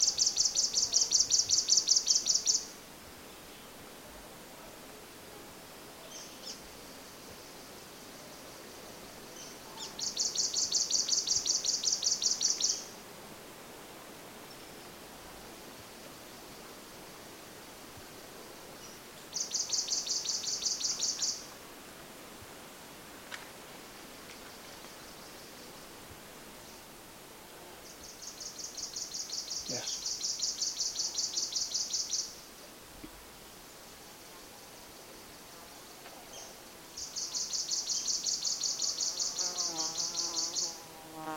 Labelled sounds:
Chapin's Apalis (Apalis chapini)